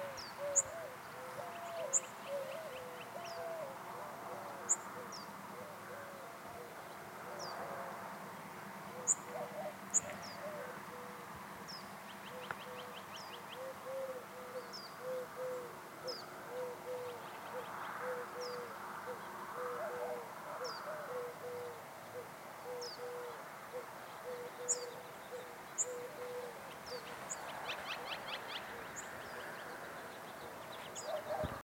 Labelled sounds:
American Yellow Warbler (Setophaga aestiva)